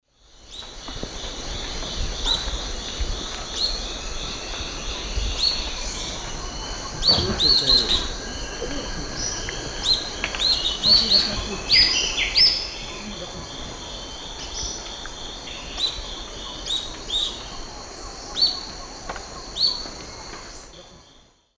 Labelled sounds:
Olive-faced Flatbill (Tolmomyias viridiceps)
- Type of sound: call, song
- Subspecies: viridiceps
- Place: Sucumbíos: 'La Selva Jungle Lodge', n bank Río Napo, Ecuador
- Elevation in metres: 250